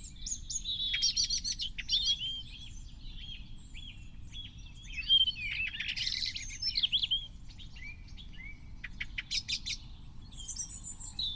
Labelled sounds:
European Robin (Erithacus rubecula)
- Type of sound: song